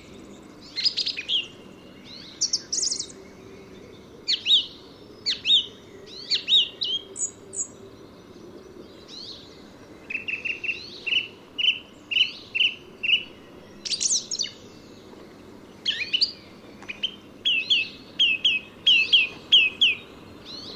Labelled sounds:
Song Thrush (Turdus philomelos)
- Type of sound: song